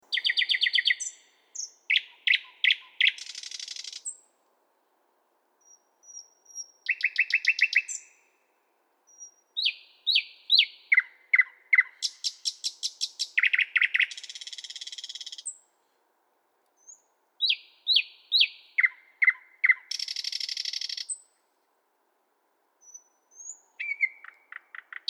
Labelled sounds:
Common Nightingale (Luscinia megarhynchos)
- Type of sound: song
- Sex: male
- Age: adult
- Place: Hamar, Hedmark, Norway
- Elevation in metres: 200
- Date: 2022-05-19 00:17